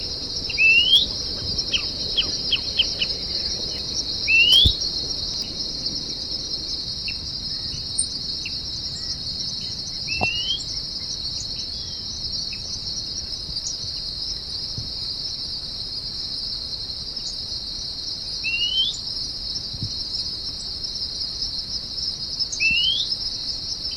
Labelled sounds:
Fuscous Flycatcher (Cnemotriccus fuscatus)
- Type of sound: song
- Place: Bella Unión, Artigas, Uruguay
- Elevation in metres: 0
- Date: 2012-03-02 12:30